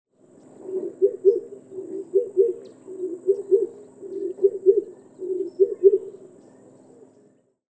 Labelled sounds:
Red-eyed Dove (Streptopelia semitorquata)
- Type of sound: alternative song
- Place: Okavango river area, Rundu, Namibia
- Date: 2016-11-17 9:00